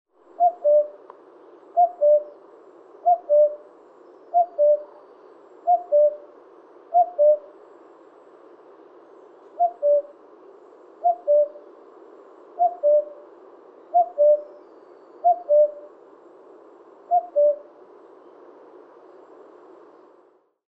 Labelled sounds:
Common Cuckoo (Cuculus canorus)
- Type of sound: song
- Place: Tornada e Salir do Porto (near Caldas da Rainha), Caldas da Rainha, Leiria, Portugal
- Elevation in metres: 10
- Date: 2018-05-08 11:00
- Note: Windy conditions